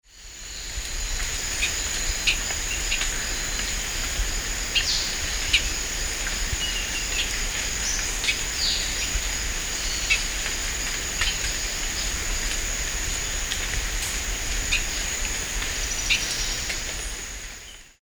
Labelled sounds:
Tawny-faced Gnatwren (Microbates cinereiventris)
- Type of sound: calls
- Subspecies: cinereiventris
- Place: Esmeraldas: Cooperativa Nueva Aurora, Río Guadero, Ecuador
- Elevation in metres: 350
- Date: 2001-04-23